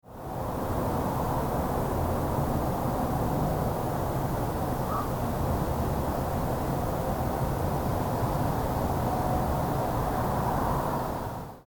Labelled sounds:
Eurasian Bittern (Botaurus stellaris)
- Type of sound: flight call, nocturnal flight call
- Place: Pihlajamäki, Helsinki, Uusimaa, Finland
- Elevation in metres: 40
- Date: 2019-10-03 01:12